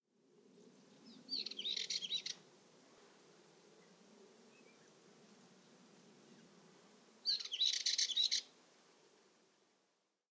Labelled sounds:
Dartford Warbler (Curruca undata)
- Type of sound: song
- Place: El Garraf (near Sitges), Barcelona, Catalunya, Spain
- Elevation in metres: 340
- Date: 2019-12-29 10:00